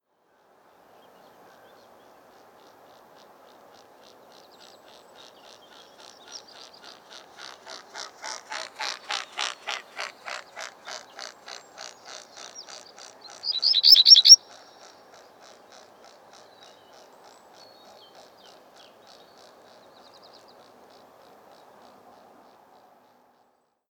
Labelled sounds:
Mute Swan (Cygnus olor)
- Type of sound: nocturnal flight call
- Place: Tarnos, Landes, Nouvelle-Aquitaine, France
- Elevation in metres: 40
- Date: 2023-07-11 05:55